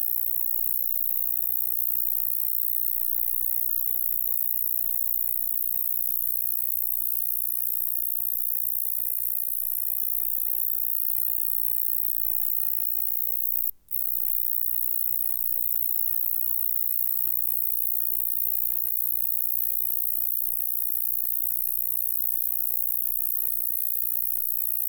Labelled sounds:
Ambitious Meadow Bush-cricket (Roeseliana ambitiosa)
- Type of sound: calling song